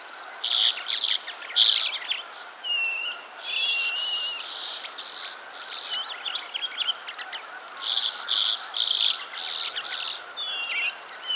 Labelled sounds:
Harris's Sparrow (Zonotrichia querula)
- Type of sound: call, song
- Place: DeSoto National Wildlife Refuge, Washington, Nebraska, United States
- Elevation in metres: 300
- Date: 2013-04-03 11:43
- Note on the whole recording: Singing from perches atop tall grasses and forbs next to a wildlife viewing blind at the edge of the river. Quavering quality of the song suggests that this may be plastic song. Many Z. querula present (up to 8 visible in this small patch at one time -- likely many more out of sight in the grasses). Junco hyemalis also present. Different flock than XC128721. I believe nearly all of the vocalizations in this cut are from Z. querula (though it's hard to be certain since the birds were hidden in grasses most of the time). Also includes several excited exclamations from my children ;) Overcast and very windy. Recorded with Olympus LS-10S and Sennheiser ME66. Filtered low frequencies lightly